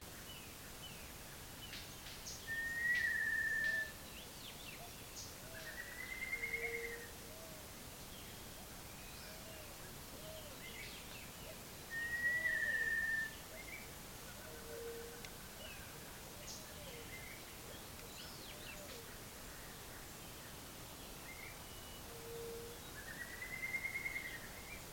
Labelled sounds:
Little Tinamou (Crypturellus soui)
- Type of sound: song
- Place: Hacienda Tintiná, Cuenca río Tapias, Guadual y borde de cañada, Los Bohíos, Neira, Caldas, Colombia
- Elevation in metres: 830
- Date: 2002-04-05